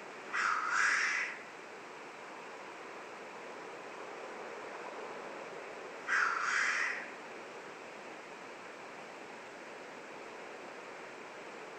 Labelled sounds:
Black Grouse (Lyrurus tetrix)
- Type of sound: song